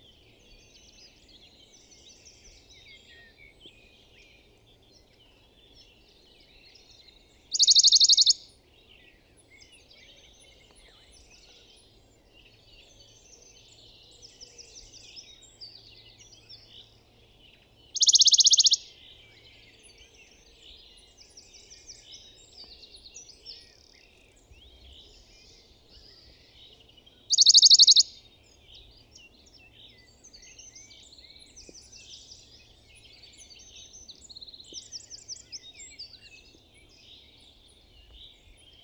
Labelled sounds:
Western Bonelli's Warbler (Phylloscopus bonelli)
- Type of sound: song